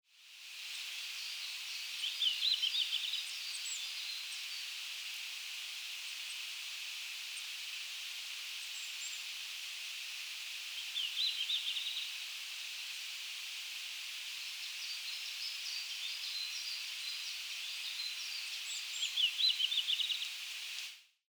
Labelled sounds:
Red-flanked Bluetail (Tarsiger cyanurus)
- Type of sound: song
- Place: Rachmanovskiy lake, Altai, Kazakhstan
- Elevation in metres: 1885
- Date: 2013-07-03 05:00